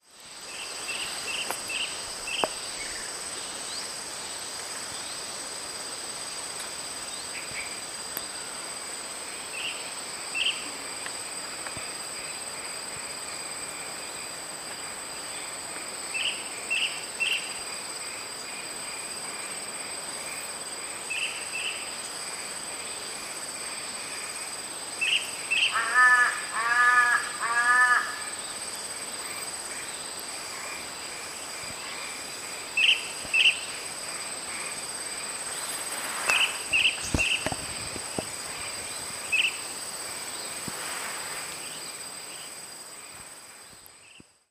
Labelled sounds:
Blue-throated Bee-eater (Merops viridis)
- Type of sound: call
- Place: Pontian, Johor, Malaysia
- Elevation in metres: 10
- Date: 2018-10-28 11:00